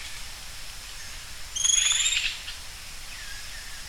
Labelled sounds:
Chestnut-crowned Becard (Pachyramphus castaneus)
- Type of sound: call
- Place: Carajás, Salobo area, Pará, Brazil
- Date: 2005-01-15 08:30
- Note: ID certainty 90%. (Archiv. tape 354 side B track 16 seq. A)